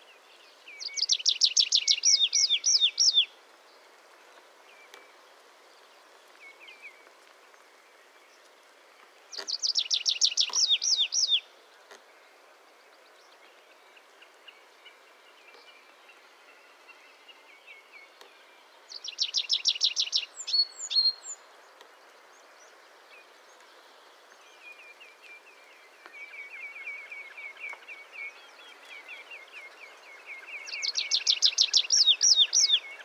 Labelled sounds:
Tree Pipit (Anthus trivialis)
- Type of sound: song